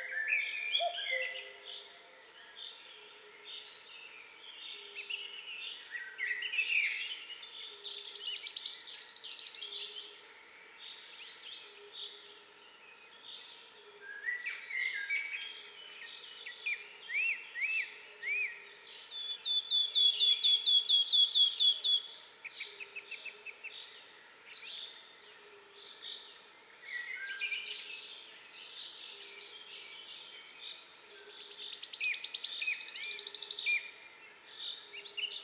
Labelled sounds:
Wood Warbler (Phylloscopus sibilatrix)
- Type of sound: song